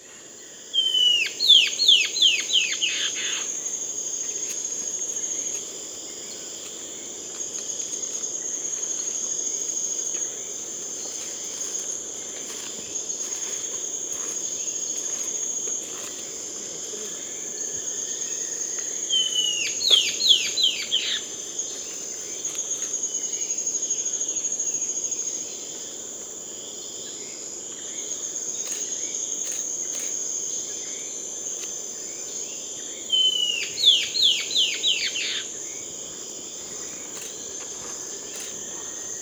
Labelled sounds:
White-breasted Antbird (Rhegmatorhina hoffmannsi)
- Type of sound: song
- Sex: male
- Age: adult
- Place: Machadinho d'Oeste, Rondônia, Brazil
- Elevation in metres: 120
- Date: 2023-09-24 07:00